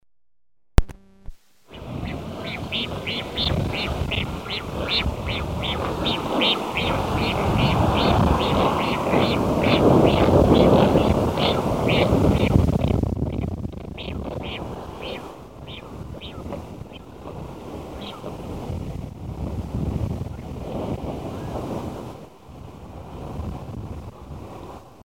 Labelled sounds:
Chubut Steamer Duck (Tachyeres leucocephalus)
- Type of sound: call
- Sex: male
- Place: Punta Tombo Reserve, Chubut province, Argentina
- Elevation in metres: 0
- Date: 2000-12-28
- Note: a pair with 4 chicks the male was behind, calling